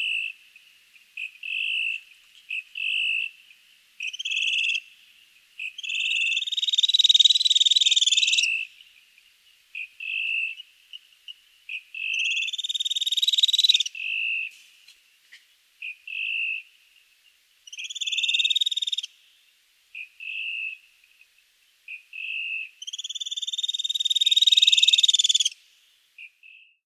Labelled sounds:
Eye-ringed Thistletail (Asthenes palpebralis)
- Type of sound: song